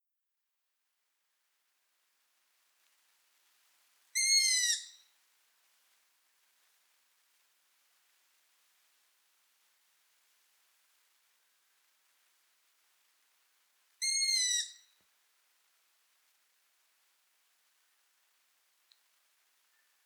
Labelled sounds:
Long-eared Owl (Asio otus)
- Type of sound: begging call
- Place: Castricum, Castricum, Noord-Holland, Netherlands
- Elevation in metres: 0
- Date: 2019-07-15 00:45